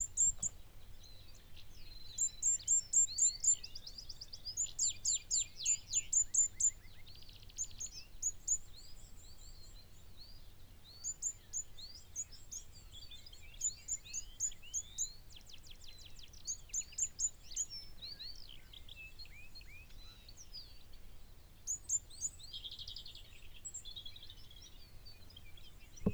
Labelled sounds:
Goldcrest (Regulus regulus)
- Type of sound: call
- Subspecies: inermis
- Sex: male
- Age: adult
- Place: Pedro Miguel, Horta, Azores, Portugal
- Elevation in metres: 400
- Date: 2023-04-16 20:23